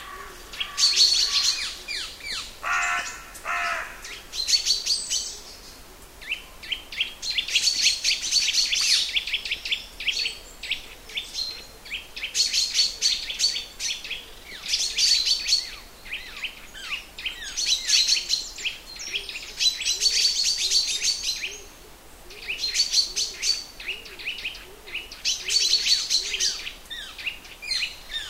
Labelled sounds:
Common Chaffinch (Fringilla coelebs)
- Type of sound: alarm call